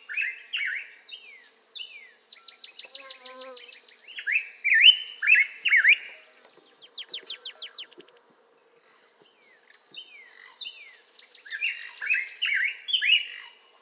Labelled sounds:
Yellow Grosbeak (Pheucticus chrysopeplus)